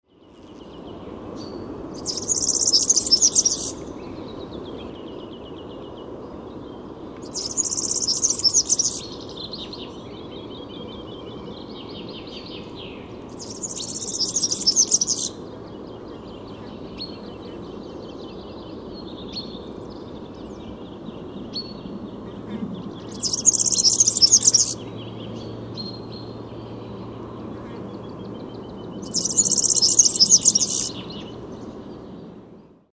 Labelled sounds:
European Serin (Serinus serinus)
- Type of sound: song
- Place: Viernheimer Heide, Germany
- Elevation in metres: 97
- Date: 2011-04-23 8:30